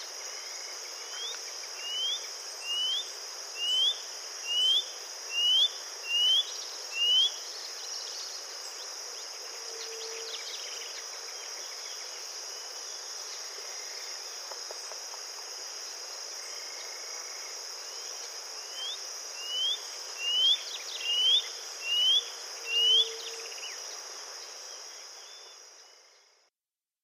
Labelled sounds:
White-bellied Seedeater (Sporophila leucoptera)
- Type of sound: song